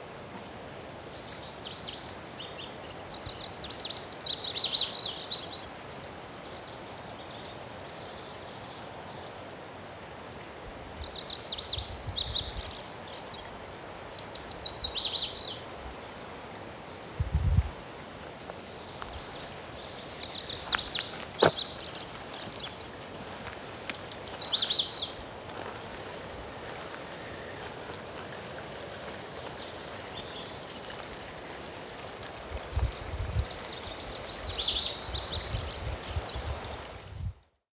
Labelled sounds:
Lazuli Bunting (Passerina amoena)